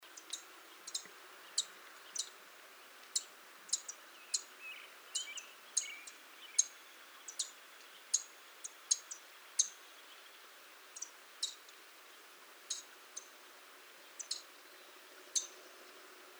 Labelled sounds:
Striped Sparrow (Oriturus superciliosus)
- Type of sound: alarm call
- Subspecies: palliatus
- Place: SE of Basaseachic, Ocampo, Chihuahua, Mexico
- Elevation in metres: 2200
- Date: 2013-08-13 16:14
- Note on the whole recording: inference was alarm calls near a nest or young; 2nd recording